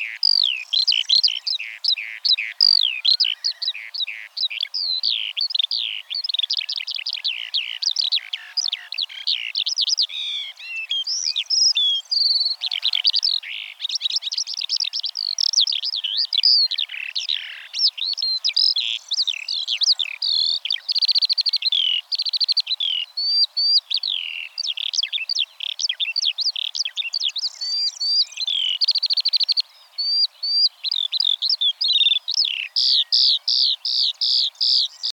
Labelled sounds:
Eurasian Skylark (Alauda arvensis)
- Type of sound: song